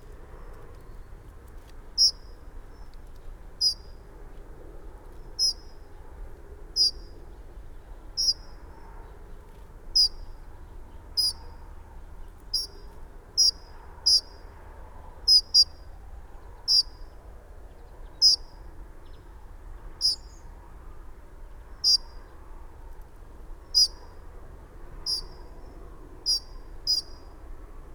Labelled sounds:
Dunnock (Prunella modularis)
- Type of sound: call